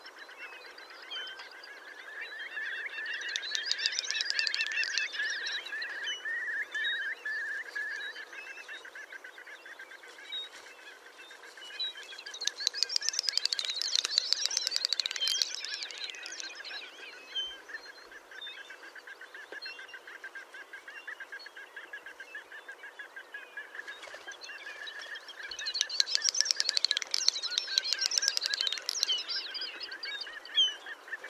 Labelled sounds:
Great Snipe (Gallinago media)
- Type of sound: song
- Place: Kvaløya, Tromsø, Troms, Norway
- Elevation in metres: 10
- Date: 2014-05-24 18:00
- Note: Zoom H6 Telinga. Copulating Mew/Common gulls in background